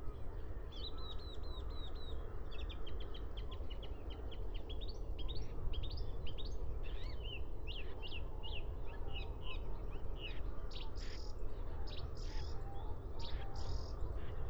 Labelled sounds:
Song Thrush (Turdus philomelos)
- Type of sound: imitation, song
- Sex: male
- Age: adult
- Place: Coddstown, Wexford, County Wexford, Ireland
- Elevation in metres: 0
- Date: 2023-03-18 18:30
- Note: Mimicking European Goldfinch during song at dusk